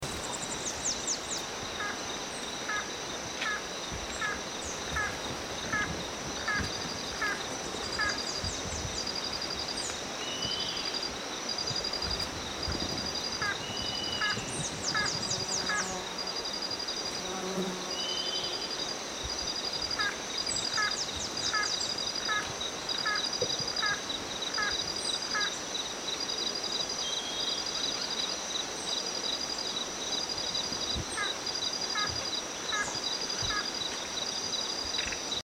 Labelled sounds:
Rio de Janeiro Antbird (Cercomacra brasiliana)
- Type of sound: song
- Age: adult
- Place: Mata dos Caetés, Vargem Alta-ES, Espírito Santo, Brazil
- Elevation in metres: 950
- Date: 2020-11-27 07:00